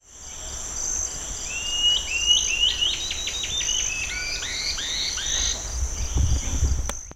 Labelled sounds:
White-cheeked Antbird (Gymnopithys leucaspis)
- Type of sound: song
- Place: Novo Airão, Amazonas, Brazil
- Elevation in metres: 70
- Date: 2017-10-13 07:30